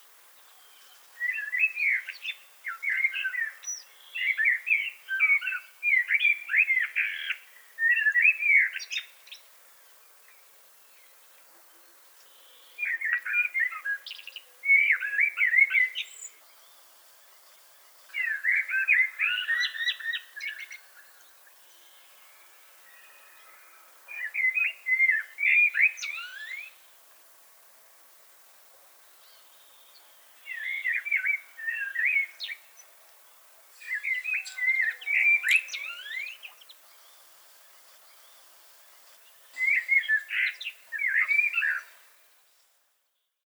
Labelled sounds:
Common Blackbird (Turdus merula)
- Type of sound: song